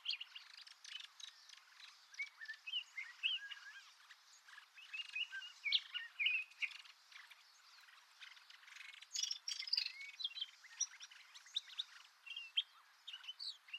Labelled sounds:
Curve-billed Thrasher (Toxostoma curvirostre)
- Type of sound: call